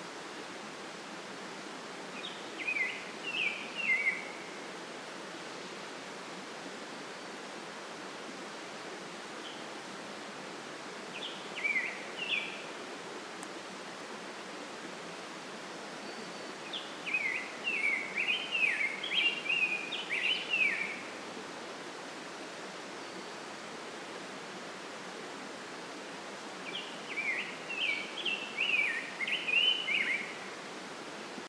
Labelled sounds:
Rose-breasted Grosbeak (Pheucticus ludovicianus)
- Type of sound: song